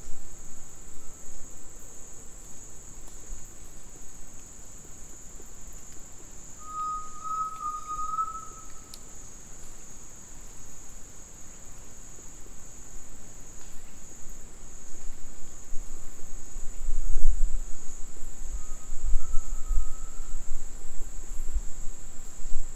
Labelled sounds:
Undulated Tinamou (Crypturellus undulatus)
- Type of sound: song